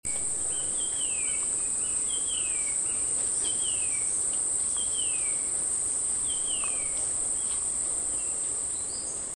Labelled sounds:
White-eared Monarch (Carterornis leucotis)
- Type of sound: call
- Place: Cassowary House, Kuranda, Queensland, Australia
- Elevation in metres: 360
- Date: 2013-12-28 15:30
- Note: The typical disyllabic contact note